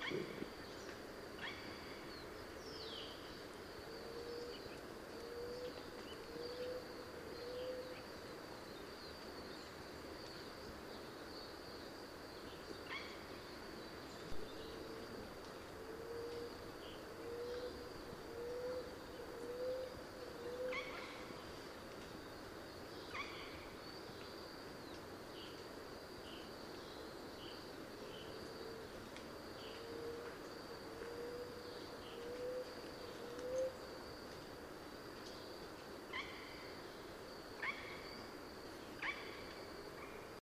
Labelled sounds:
New Caledonian Parakeet (Cyanoramphus saisseti)
- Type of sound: call